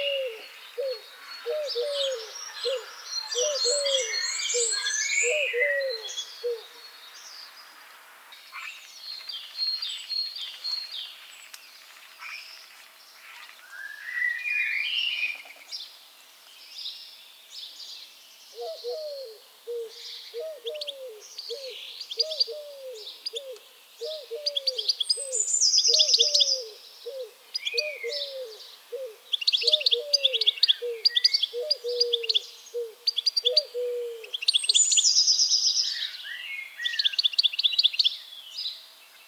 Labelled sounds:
Eurasian Collared Dove (Streptopelia decaocto)
- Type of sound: song